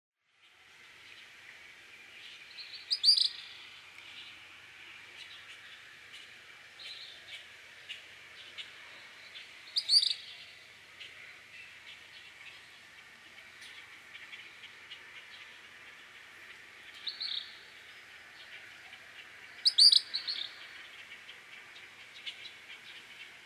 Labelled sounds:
Grey Kingbird (Tyrannus dominicensis)
- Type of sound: call, flight call
- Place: Tavernier Towne II Shopping Center, Monroe County, Florida, United States
- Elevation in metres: 0
- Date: 2014-07-06 06:55